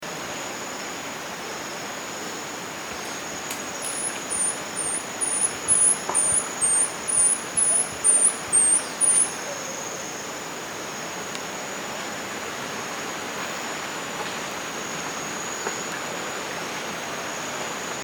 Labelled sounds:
Olive-striped Flycatcher (Mionectes olivaceus)
- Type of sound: song
- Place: Carepa, Antioquia-Finca la Alborada, Colombia
- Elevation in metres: 500
- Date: 2017-04-08 17:00